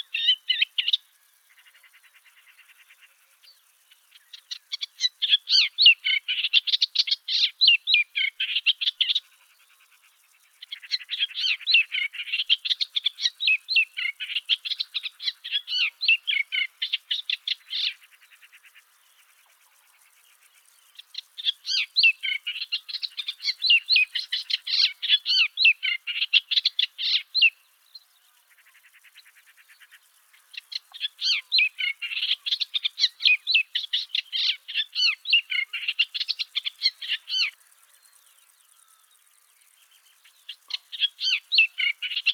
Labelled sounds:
Eastern Olivaceous Warbler (Iduna pallida)
- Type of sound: song